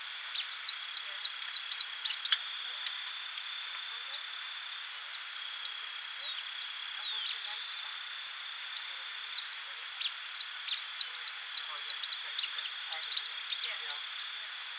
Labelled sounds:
Chestnut-bellied Flowerpiercer (Diglossa gloriosissima)
- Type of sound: song
- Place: Montezuma Peak Road, Pueblo Rico, Risaralda, W Andes - Tatama National Park, Colombia
- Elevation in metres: 1600
- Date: 2020-01-29 06:30